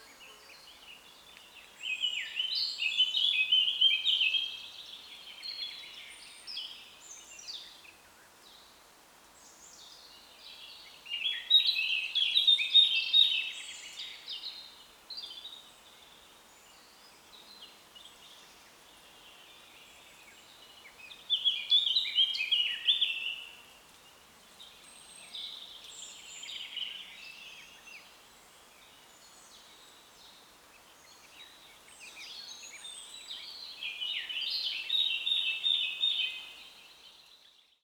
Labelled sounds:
Eurasian Blackcap (Sylvia atricapilla)
- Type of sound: song